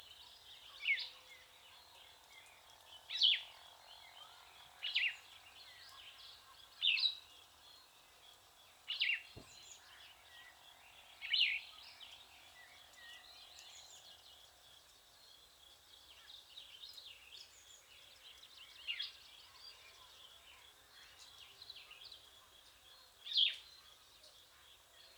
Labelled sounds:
Plumbeous Vireo (Vireo plumbeus)
- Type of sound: song
- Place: San Augustin Etla, camino al bosque, Mexico
- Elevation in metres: 1900
- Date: 2023-05-10 07:03